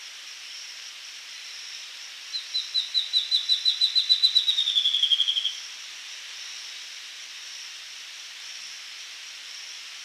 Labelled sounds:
Rufous-faced Antbird (Myrmelastes rufifacies)
- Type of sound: song